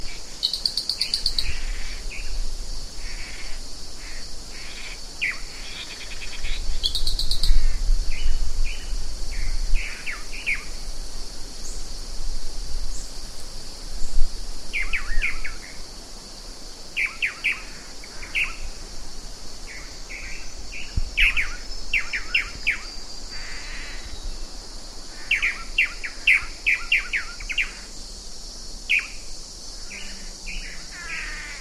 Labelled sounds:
Blue Manakin (Chiroxiphia caudata)
- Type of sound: song
- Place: Estação Ecológica Mata Preta, Abelardo Luz, Santa Catarina, Brazil
- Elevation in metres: 900
- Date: 2013-12-09 09:00